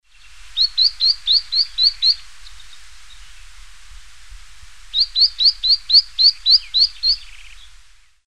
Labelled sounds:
Masked Gnatcatcher (Polioptila dumicola)
- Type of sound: song
- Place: Estancia Puerto Valle, Ituzaingo, Corrientes, Argentina
- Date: 1989-09-03